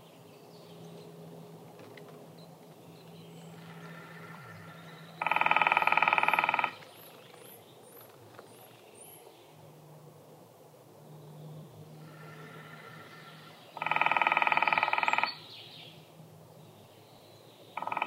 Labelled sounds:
Lesser Spotted Woodpecker (Dryobates minor)
- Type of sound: drumming